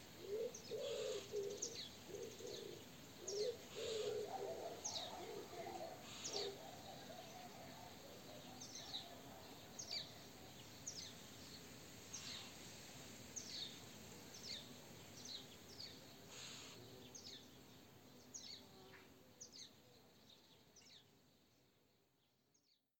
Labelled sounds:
Common Wood Pigeon (Columba palumbus)
- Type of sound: song